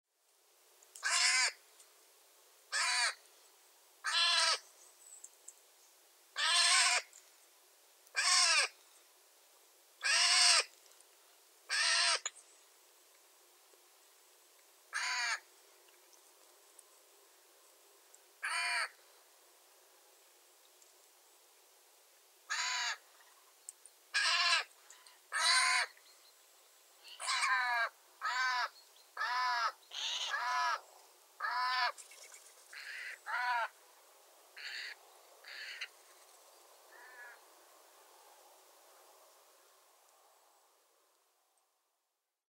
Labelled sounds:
Eurasian Jay (Garrulus glandarius)
- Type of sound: call
- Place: Lümanda vald, Saaremaa, Estonia
- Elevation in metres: 0
- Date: 2017-10-19 10:03